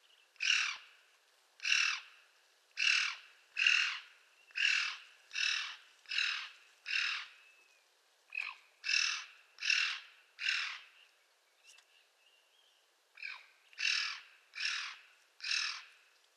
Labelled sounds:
Black-throated Magpie-Jay (Calocitta colliei)
- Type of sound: call